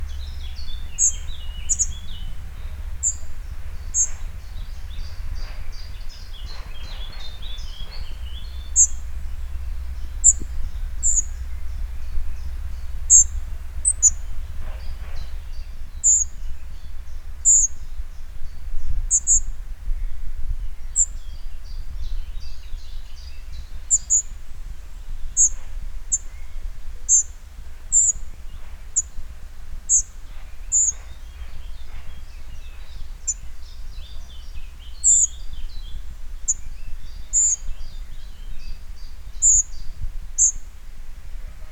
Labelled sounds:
Spotted Flycatcher (Muscicapa striata)
- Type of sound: call, song
- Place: Hesse (near Frankfurt am Main), Darmstadt, Hessen, Germany
- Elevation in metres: 160
- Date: 2017-06-10 11:00